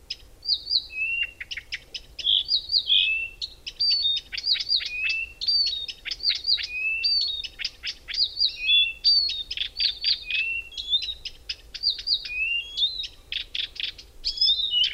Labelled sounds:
Blyth's Reed Warbler (Acrocephalus dumetorum)